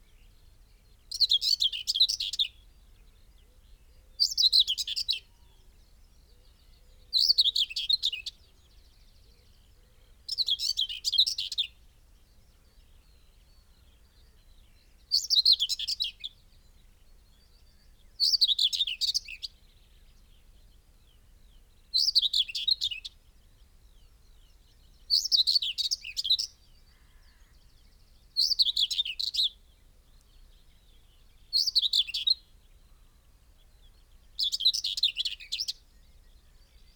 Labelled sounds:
Common Whitethroat (Curruca communis)
- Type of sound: song